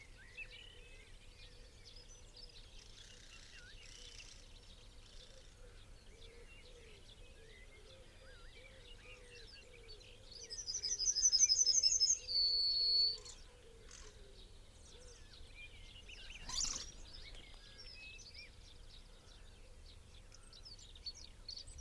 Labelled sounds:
Yellowhammer (Emberiza citrinella)
- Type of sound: song